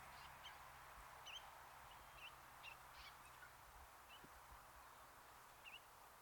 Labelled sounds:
Spotted Redshank (Tringa erythropus)
- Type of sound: flight call
- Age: adult
- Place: Goulven, Finistère, Bretagne, France
- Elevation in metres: 0
- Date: 2021-01-08 12:34